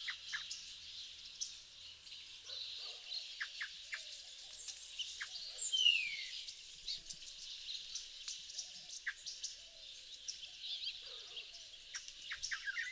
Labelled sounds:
Rufous-backed Thrush (Turdus rufopalliatus)
- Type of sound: alarm call